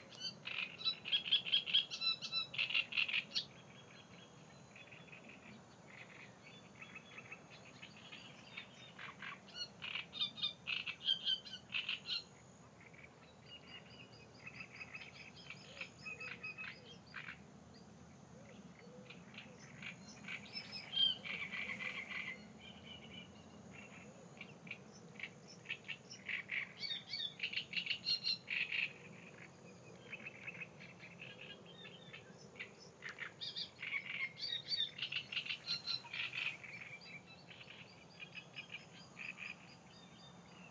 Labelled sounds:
Great Reed Warbler (Acrocephalus arundinaceus)
- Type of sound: song